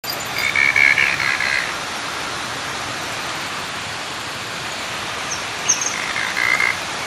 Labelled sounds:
Anhinga (Anhinga anhinga)
- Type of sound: song
- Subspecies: anhinga
- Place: Setor Samambaia, mata seca, perto da UFG-Agronomia, Goiânia-Goiás, Brazil
- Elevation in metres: 750
- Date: 2018-12-05 11:21